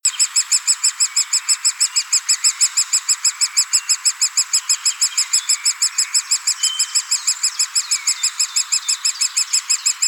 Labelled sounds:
Great Spotted Woodpecker (Dendrocopos major)
- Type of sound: begging call
- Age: juvenile
- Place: Berlin, Berlin, Germany
- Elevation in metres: 50
- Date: 2014-05-19 16:30
- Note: Juvenile individuals in tree hole